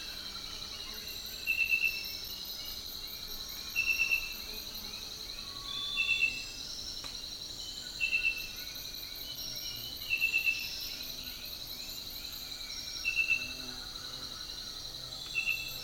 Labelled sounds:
Scaly-breasted Woodpecker (Celeus grammicus)